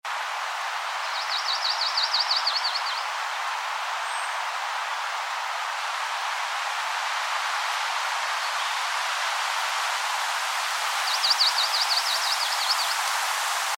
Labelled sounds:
Oahu Amakihi (Chlorodrepanis flava)
- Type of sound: song
- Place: Aiea RIdge Oahu Hawaii, United States
- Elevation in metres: 450
- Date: 2010-06-08 12:00
- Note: I cut some of the hiss (wind noise) out of this recording with a filter (<800Hz)